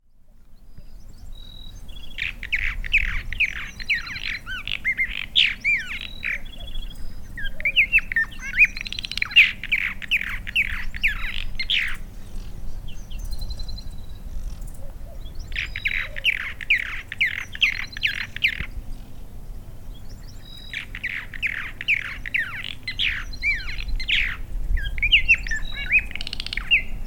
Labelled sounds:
Purple Martin (Progne subis)
- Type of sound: song
- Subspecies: hesperia
- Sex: female
- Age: adult
- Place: Tucson Mountain Park, Pima County, Arizona, United States
- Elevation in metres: 750
- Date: 2021-08-15 17:48
- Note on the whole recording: Song from female while perched next to her mate on top of their nest saguaro. Different pair than the male in XC675813. This is the same female recorded in XC675815 and XC675816